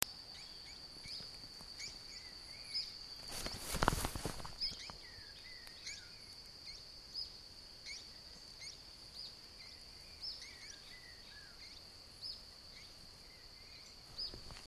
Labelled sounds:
Saffron-headed Parrot (Pyrilia pyrilia)
- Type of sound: Flght calls
- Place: Santa Cecilia, Serrania de San Lucas, Colombia
- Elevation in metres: 1550
- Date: 2010-01-10 08:30